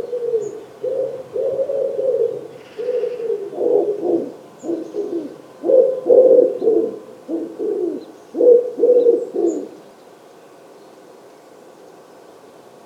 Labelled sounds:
Common Wood Pigeon (Columba palumbus)
- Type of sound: song